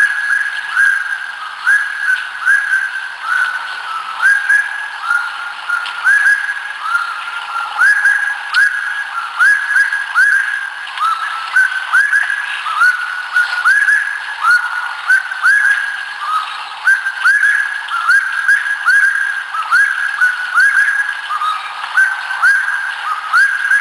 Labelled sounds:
Slaty-breasted Wood Rail (Aramides saracura)